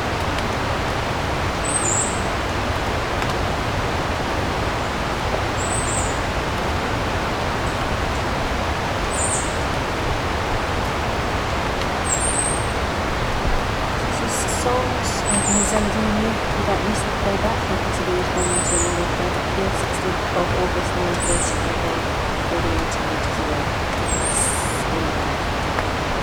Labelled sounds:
Wrenthrush (Zeledonia coronata)
- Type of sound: song